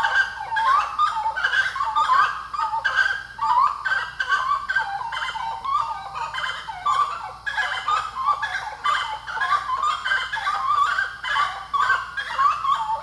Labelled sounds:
Grey-cowled Wood Rail (Aramides cajaneus)